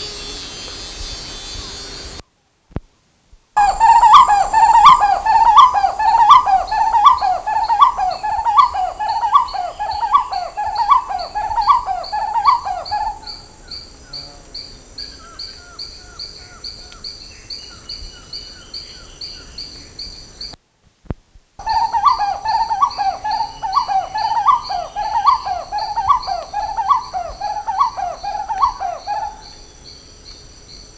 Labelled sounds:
Marbled Wood Quail (Odontophorus gujanensis)
- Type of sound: song